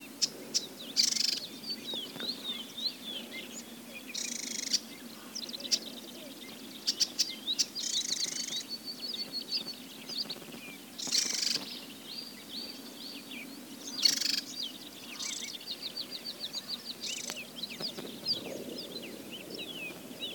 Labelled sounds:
Dusky Sunbird (Cinnyris fuscus)
- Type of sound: alarm call, call
- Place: Prynnsberg, Groblershoop, Northern Cape, South Africa
- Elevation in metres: 1100
- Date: 2018-01-24 09:30